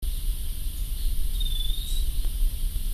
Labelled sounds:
Chestnut-crowned Becard (Pachyramphus castaneus)
- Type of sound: song
- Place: Reserva Biológica Estadual da Canela Preta, Botuverá Santa Catarina, Brazil
- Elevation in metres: 600
- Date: 2010-03-31